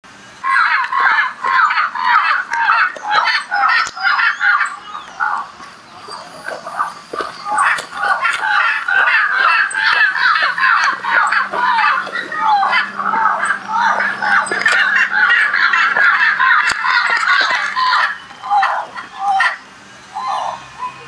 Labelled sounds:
Red-throated Caracara (Ibycter americanus)
- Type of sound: song
- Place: Sandolândia, Tocantins, Brazil
- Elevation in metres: 260
- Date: 2018-10-28 10:26